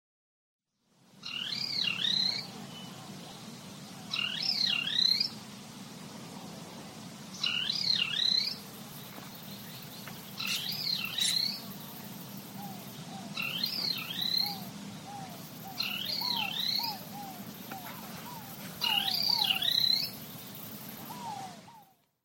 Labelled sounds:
Spot-breasted Wren (Pheugopedius maculipectus)
- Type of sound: call
- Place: Indura Beach Resort, Honduras
- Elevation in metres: 10
- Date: 2022-09-08 06:00